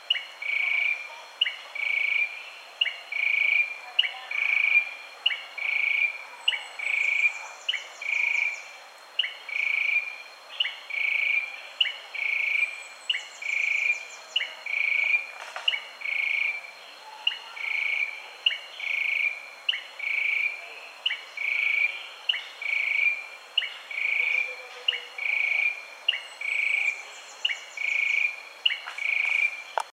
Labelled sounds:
Grey-backed Tailorbird (Orthotomus derbianus)
- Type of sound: song